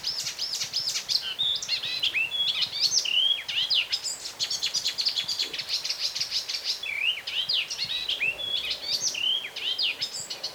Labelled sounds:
Icterine Warbler (Hippolais icterina)
- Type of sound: song